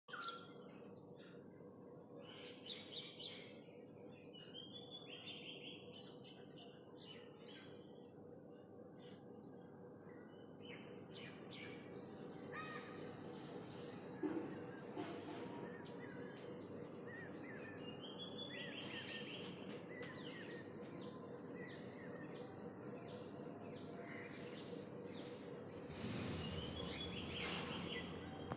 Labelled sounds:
Black-headed Cuckooshrike (Lalage melanoptera)
- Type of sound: call, song
- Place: Bolpur, Birbhum, West Bengal, India
- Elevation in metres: 60
- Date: 2018-05-20 15:45